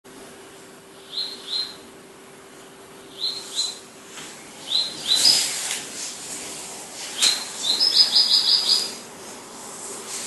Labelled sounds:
Palestine Sunbird (Cinnyris osea)
- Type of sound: call
- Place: Haifa, Haifa District, Israel
- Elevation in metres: 240
- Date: 2014-04-17 11:00
- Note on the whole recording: Male. Flying between tree flowers, looking for nectar. Filtered background noise using Audacity